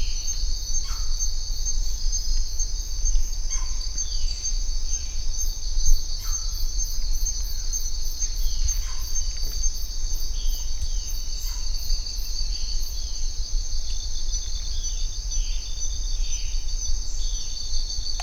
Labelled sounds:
Stresemann's Bristlefront (Merulaxis stresemanni)
- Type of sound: call